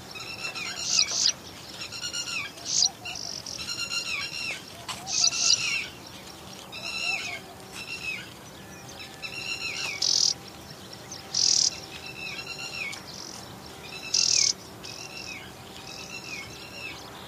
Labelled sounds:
Delicate Prinia (Prinia lepida)
- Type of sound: song